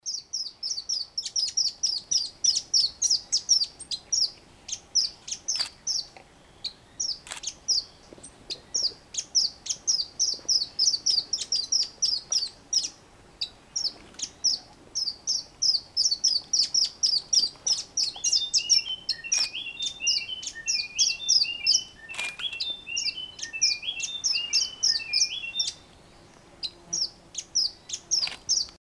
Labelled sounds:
Chestnut-bellied Flowerpiercer (Diglossa gloriosissima)
- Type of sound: song
- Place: Parque Natural Tatama, Colombia
- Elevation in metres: 2400
- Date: 2013-03-26 07:30